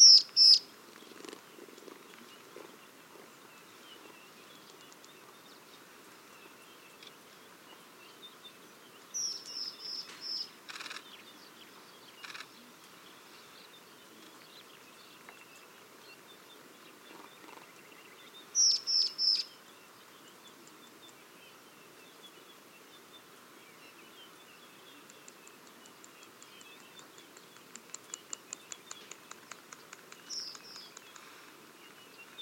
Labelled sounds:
Wing-snapping Cisticola (Cisticola ayresii)